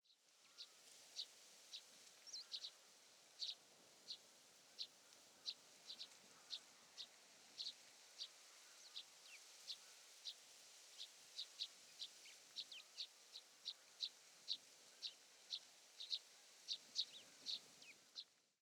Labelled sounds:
Eurasian Tree Sparrow (Passer montanus)
- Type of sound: call
- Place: Berg, Linköping Municipality, Östergötland County, Sweden
- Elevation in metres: 40
- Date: 2023-08-06 09:45